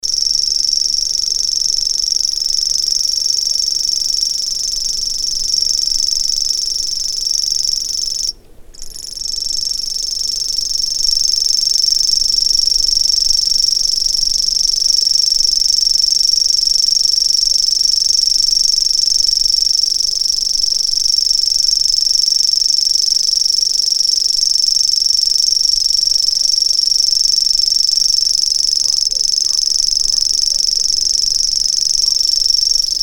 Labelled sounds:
Common Grasshopper Warbler (Locustella naevia)
- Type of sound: song
- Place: Dervaig, Argyll and Bute, Scotland, United Kingdom
- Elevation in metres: 10
- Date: 2011-05-01 22:10